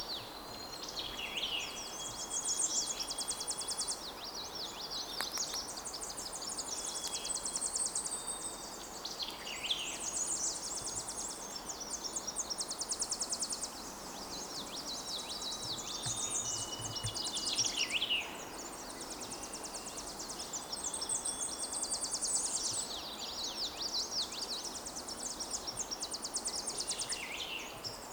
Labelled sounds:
White-eyed Vireo (Vireo griseus)
- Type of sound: song
- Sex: male
- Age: adult
- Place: Base de plein air de Ste-Foy - Secteur tourbière - Québec, Canada
- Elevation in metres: 20
- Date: 2020-05-26 06:30